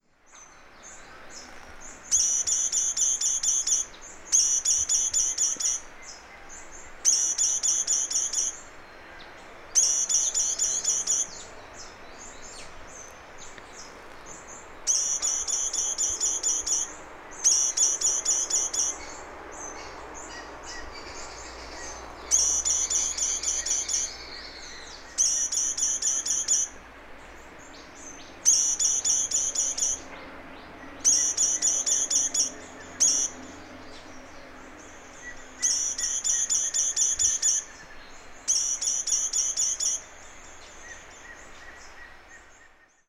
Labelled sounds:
White-throated Hummingbird (Leucochloris albicollis)
- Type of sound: song
- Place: RPPN Fazenda Renópolis, Santo Antônio do Pinhal, São Paulo, Brazil
- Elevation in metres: 1400
- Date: 2017-06-23 06:30